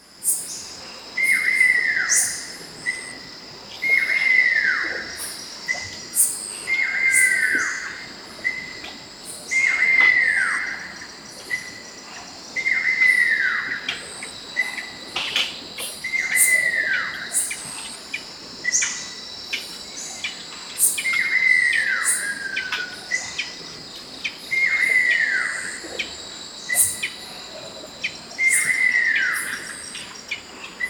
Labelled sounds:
Great Eared Nightjar (Lyncornis macrotis)
- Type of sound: song
- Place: KM 16-18, Kaengkrachan NP, Thailand
- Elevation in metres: 380
- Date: 2016-04-23 04:30